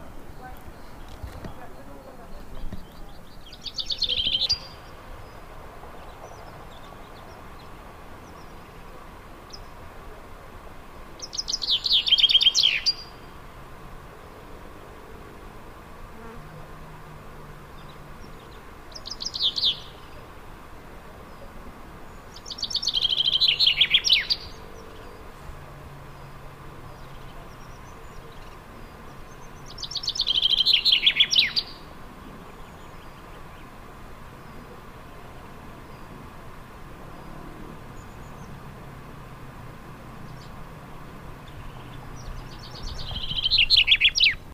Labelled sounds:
Common Chaffinch (Fringilla coelebs)
- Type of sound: song